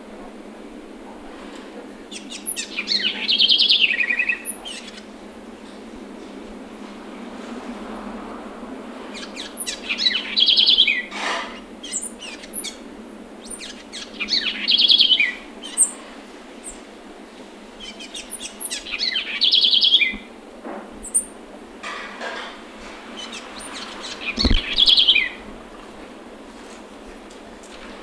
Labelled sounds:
House Wren (Troglodytes aedon)